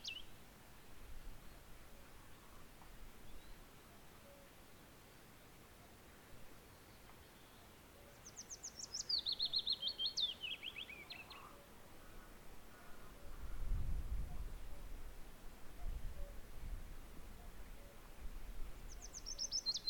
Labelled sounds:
Willow Warbler (Phylloscopus trochilus)
- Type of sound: song